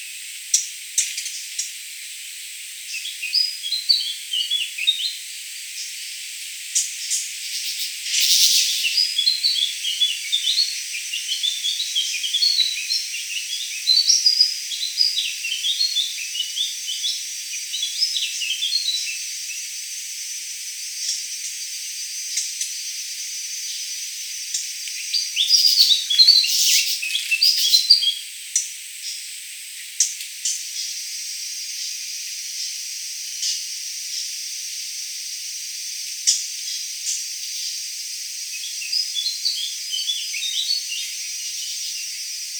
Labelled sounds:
Olive Sunbird (Cyanomitra olivacea)
- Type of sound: call
- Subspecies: granti
- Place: Pemba North, Ngezi Forest edge, Tanzania
- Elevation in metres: 35
- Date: 2021-01-13 07:45